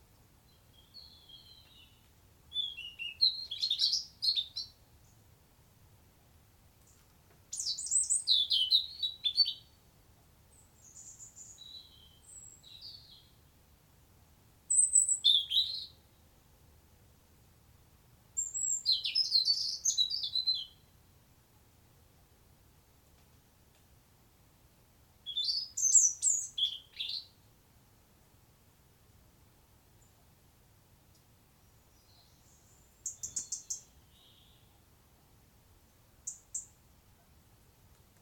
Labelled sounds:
European Robin (Erithacus rubecula)